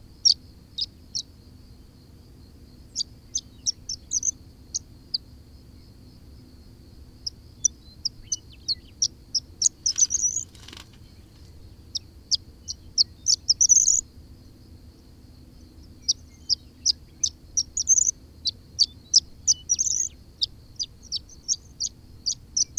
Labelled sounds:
Horned Lark (Eremophila alpestris)
- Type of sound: song